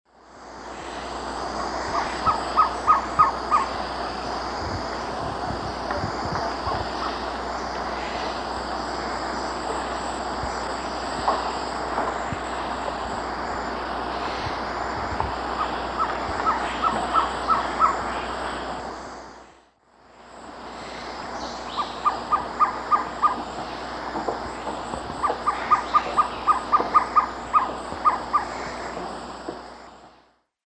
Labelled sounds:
Amazonian Trogon (Trogon ramonianus)
- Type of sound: song
- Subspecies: crissalis
- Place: Sucumbíos: 'La Selva Jungle Lodge', n bank Río Napo, Ecuador
- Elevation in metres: 220